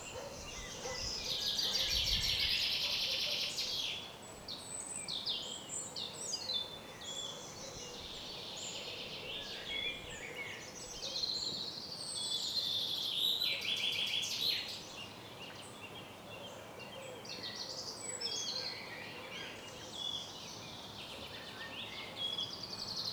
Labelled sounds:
Common Chaffinch (Fringilla coelebs)
- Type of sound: song
- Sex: male
- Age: adult
- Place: Rovnica 285 m n.m. (near Bratislava), Bratislava IV, Bratislavský kraj, Slovakia
- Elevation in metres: 300
- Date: 2023-06-03 09:30
- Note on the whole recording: lime-beech forest, clear sky, light breeze, +25 degrees Celsius, high-passed